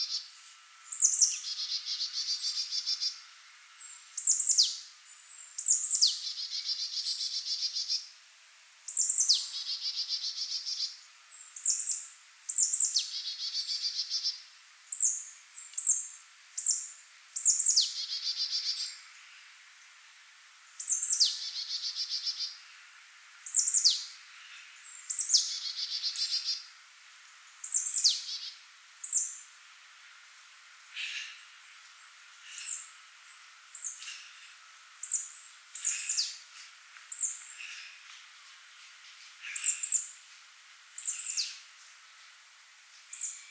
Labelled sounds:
Marsh Tit (Poecile palustris)